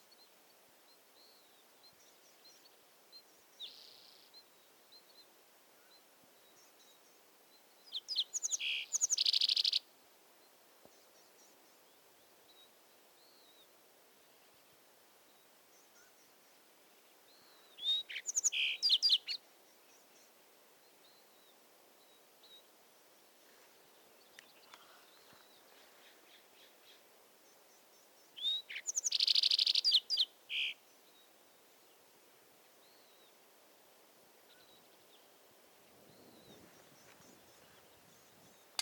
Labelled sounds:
Lark Sparrow (Chondestes grammacus)
- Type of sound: song